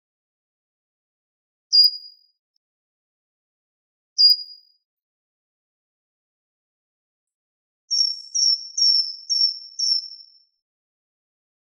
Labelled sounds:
Short-toed Treecreeper (Certhia brachydactyla)
- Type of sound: call
- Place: Malmö, Malmö Municipality, Skåne län, Sweden
- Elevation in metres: 10
- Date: 2023-01-18 16:45